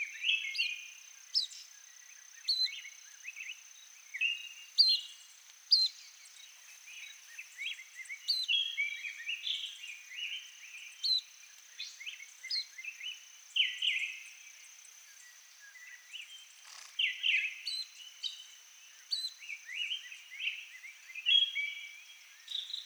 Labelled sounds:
Yellow-bellied Flycatcher (Empidonax flaviventris)
- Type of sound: call